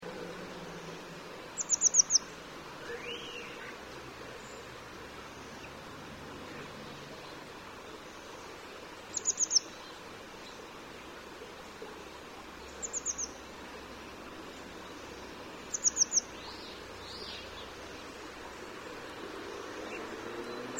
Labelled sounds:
Eurasian Blue Tit (Cyanistes caeruleus)
- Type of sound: call
- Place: Abrera, El Baix Llobregat, Catalunya, Spain
- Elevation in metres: 100
- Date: 2021-02-28 09:30